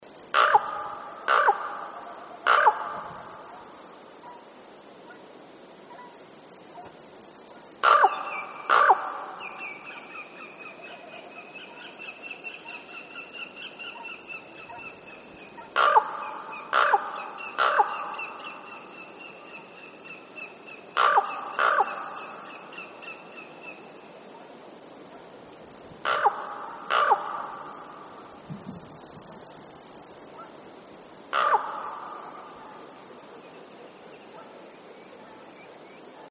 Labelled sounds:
Northern Raven (Corvus corax)
- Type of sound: call
- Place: Lower McKinley River, Denali National Park, Alaska, United States
- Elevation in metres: 223
- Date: 2013-06-10 09:03